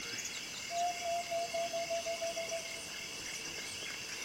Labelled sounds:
Yellow-spotted Barbet (Buccanodon duchaillui)
- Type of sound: song
- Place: Kakum NP (walkway), Ghana
- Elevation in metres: 220
- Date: 2017-11-24 09:26